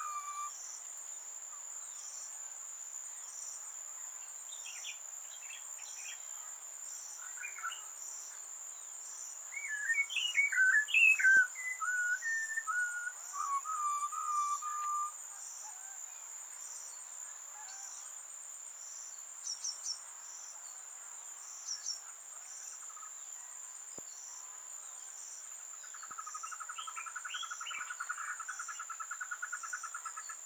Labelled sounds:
Blue-shouldered Robin-Chat (Cossypha cyanocampter)
- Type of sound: song